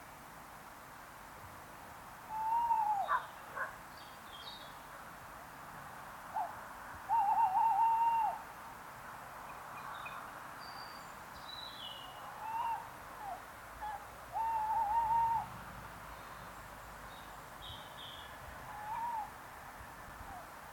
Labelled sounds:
Tawny Owl (Strix aluco)
- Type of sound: song
- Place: Bottmingen, Arlesheim, Basel-Landschaft, Switzerland
- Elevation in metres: 340
- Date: 2022-05-10 21:30